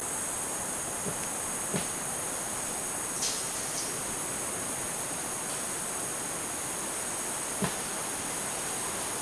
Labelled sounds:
Baudo Guan (Penelope ortoni)
- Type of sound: call
- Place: La Chocoana, Guachalito, Nuquí, Chocó, Colombia
- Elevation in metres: 10
- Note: Inside near-primary forest - very loud low pitched explosive nose. [The high pitched clicks in the middle of the track are actually of a guide dropping some mist net poles on the floor. But the more nasal grunts here at the start and end of the track are not human-originated.] Best guess is Baudo Guan, which was present here